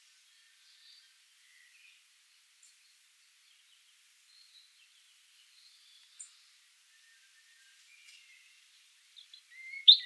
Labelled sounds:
European Robin (Erithacus rubecula)
- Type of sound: song